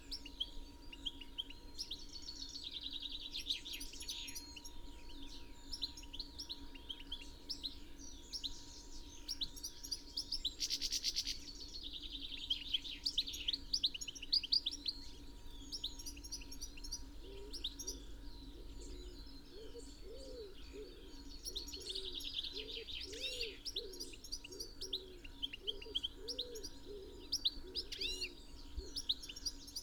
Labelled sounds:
European Goldfinch (Carduelis carduelis)
- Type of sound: call, flight call, song
- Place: Ryedale District (near Weaverthorpe), North Yorkshire, England, United Kingdom
- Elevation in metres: 110
- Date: 2017-07-05 05:22